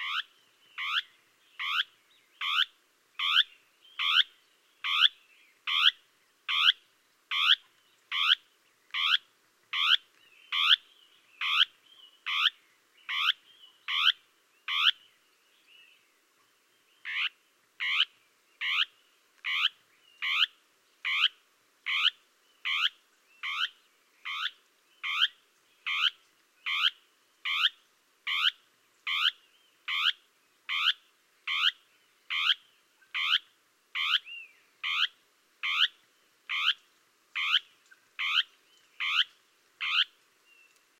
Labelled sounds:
Dusky Tapaculo (Scytalopus fuscus)
- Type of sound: song